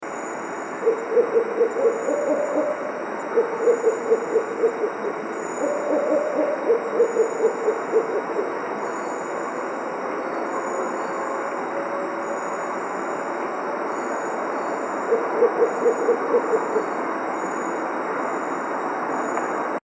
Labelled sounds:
Spotted Wood Owl (Strix seloputo)
- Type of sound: song
- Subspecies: wiepkeni
- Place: Palawan, forest near Sabang, Philippines
- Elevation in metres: 10
- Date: 2010-04-22